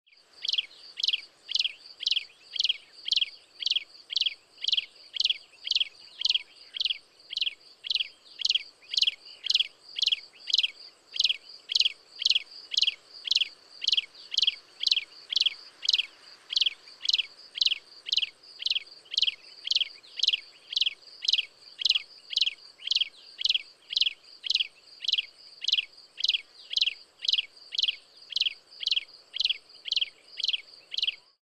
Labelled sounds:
Senegal Eremomela (Eremomela pusilla)
- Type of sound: song
- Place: Tujering, Gambia
- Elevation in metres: 20
- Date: 2018-06-25 06:15